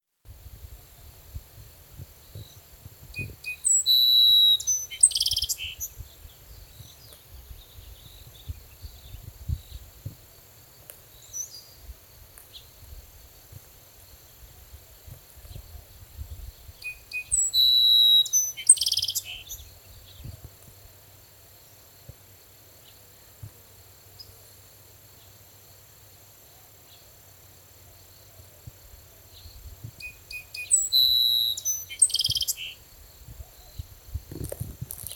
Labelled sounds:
Song Sparrow (Melospiza melodia)
- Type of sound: song
- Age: adult
- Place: Cibola National Wildlife Refuge (near Cibola), La Paz County, Arizona, United States
- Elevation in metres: 70
- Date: 2020-06-05 07:00
- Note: Adult bird singing at the edge of a road in a low cottonwood tree. Recording unmodified